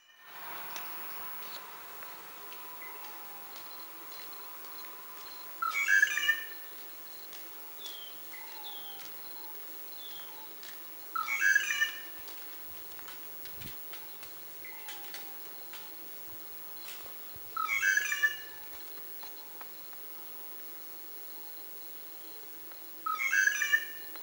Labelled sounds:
Rufous Treepie (Dendrocitta vagabunda)
- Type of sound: call
- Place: Tansa, Thane, Maharashtra, India
- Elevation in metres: 90
- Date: 2015-01-10 11:00